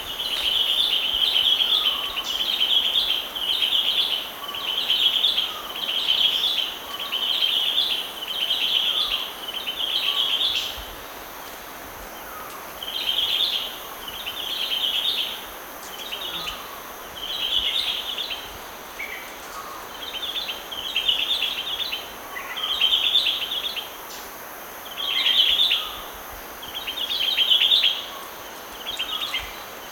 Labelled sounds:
Dapple-throat (Arcanator orostruthus)
- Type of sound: call